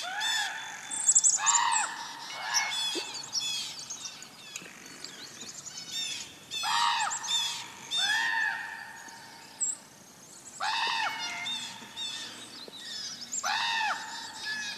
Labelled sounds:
Northern Raven (Corvus corax)